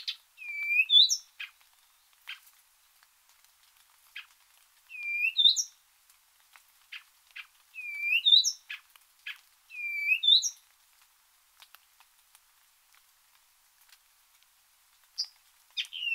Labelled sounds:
Blyth's Reed Warbler (Acrocephalus dumetorum)